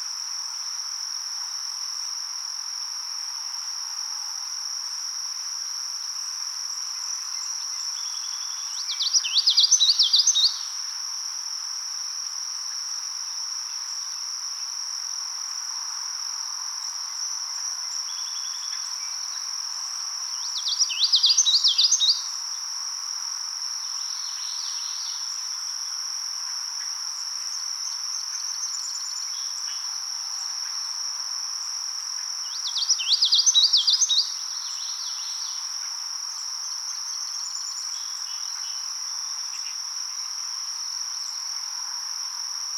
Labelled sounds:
Common Yellowthroat (Geothlypis trichas)
- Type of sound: song